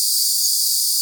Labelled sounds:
Bay-breasted Warbler (Setophaga castanea)
- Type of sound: nocturnal flight call
- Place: Rahway, Union County, New Jersey, United States
- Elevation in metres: 10
- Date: 2021-09-02 21:00